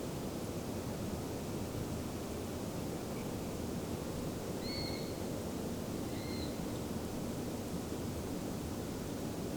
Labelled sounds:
Little Grebe (Tachybaptus ruficollis)
- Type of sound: nocturnal flight call
- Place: Moeskroen, Henegouwen, Waals Gewest, Belgium
- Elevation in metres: 30
- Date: 2020-04-05 03:39